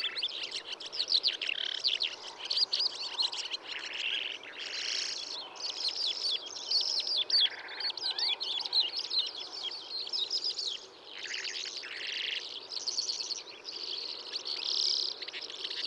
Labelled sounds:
Calandra Lark (Melanocorypha calandra)